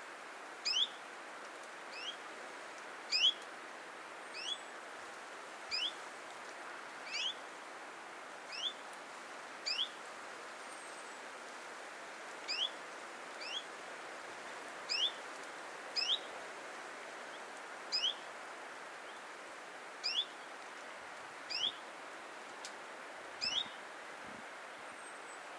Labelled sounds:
Common Chiffchaff (Phylloscopus collybita)
- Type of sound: call